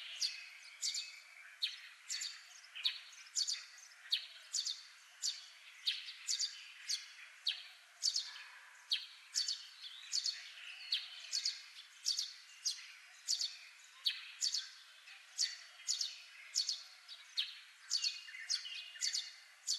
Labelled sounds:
Eurasian Tree Sparrow (Passer montanus)